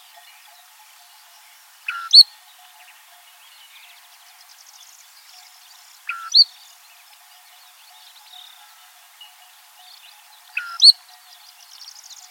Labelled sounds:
Iberian Grey Shrike (Lanius meridionalis)
- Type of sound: call